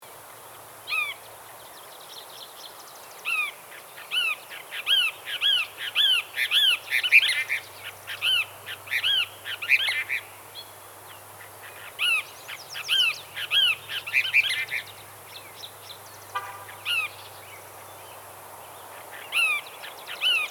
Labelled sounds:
Cassin's Kingbird (Tyrannus vociferans)
- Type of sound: song
- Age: adult
- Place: Second Crossing Day Use Area, Whispering Pines, Gila County, Arizona, United States
- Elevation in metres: 1600
- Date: 2022-06-01 05:00
- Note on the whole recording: About 15m away in sparse pine forest with dense shrubby understory